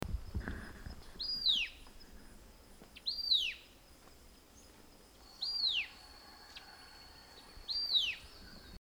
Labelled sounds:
Stripe-backed Antbird (Myrmorchilus strigilatus)
- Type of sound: call
- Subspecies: strigilatus
- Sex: male
- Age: adult
- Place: Lapa Grande State Park, Montes Claros, Minas Gerais, Brazil
- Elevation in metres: 850
- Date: 2022-02-26 07:00